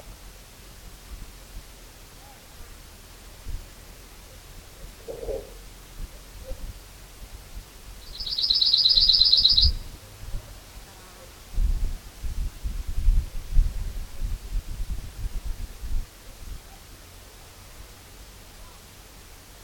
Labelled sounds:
Cirl Bunting (Emberiza cirlus)
- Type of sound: song